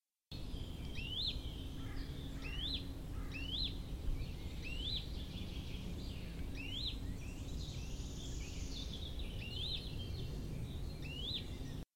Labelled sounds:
Western Bonelli's Warbler (Phylloscopus bonelli)
- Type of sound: call
- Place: Tübingen (near Burladingen), Tübingen, Baden-Württemberg, Germany
- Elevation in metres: 800
- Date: 2014-05-22 07:30